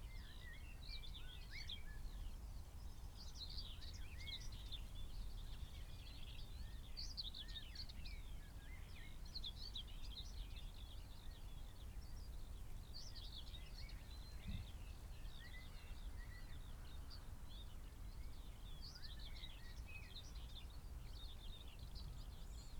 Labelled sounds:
Common Whitethroat (Curruca communis)
- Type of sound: song